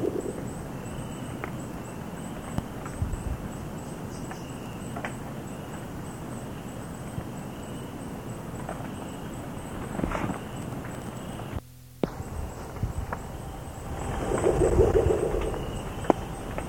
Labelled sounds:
Band-bellied Owl (Pulsatrix melanota)
- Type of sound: song